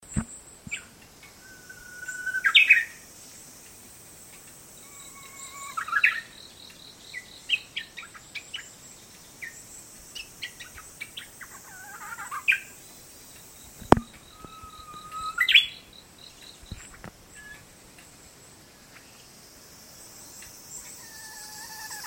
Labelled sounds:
Japanese Bush Warbler (Horornis diphone)
- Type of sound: song
- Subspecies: restrictus
- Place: Kunigami, Okinawa Prefecture, Japan
- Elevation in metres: 260
- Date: 2014-08-10 08:00
- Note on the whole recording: Same bird as XC191037